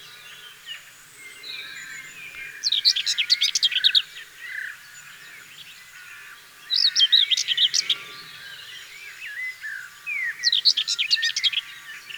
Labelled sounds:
Common Whitethroat (Curruca communis)
- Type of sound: song